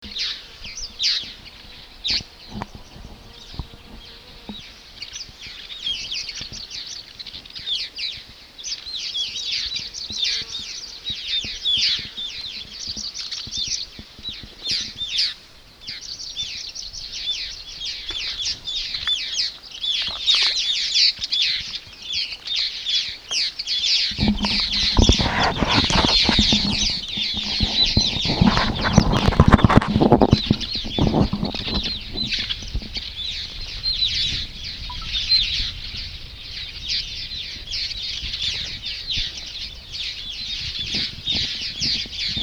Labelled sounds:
South African Cliff Swallow (Petrochelidon spilodera)
- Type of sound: call
- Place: Kalkbult stream, Jagersfontein rd, Bloemfontein s, Free State, South Africa
- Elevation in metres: 1300
- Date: 2021-10-02 08:30